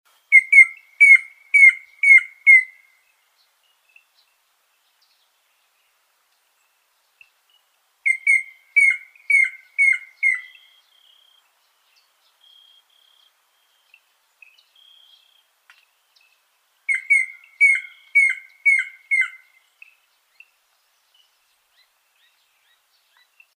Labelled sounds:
Cajamarca Antpitta (Grallaria cajamarcae)
- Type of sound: song
- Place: Celendín, Peru
- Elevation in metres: 3000
- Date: 2010-12-19